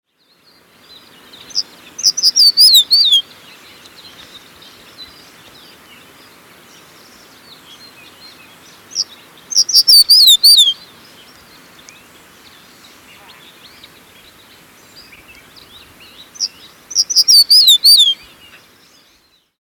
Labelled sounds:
Crested Bunting (Emberiza lathami)
- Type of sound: song
- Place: Mongar, Bhutan
- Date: 2000-03-25